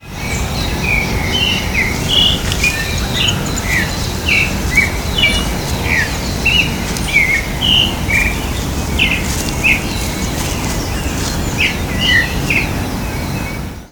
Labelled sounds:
Creamy-bellied Thrush (Turdus amaurochalinus)
- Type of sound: song
- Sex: male
- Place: Ibirapuera Park, São Paulo city, São Paulo State, Brazil
- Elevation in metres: 750
- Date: 2012-10-30 10:00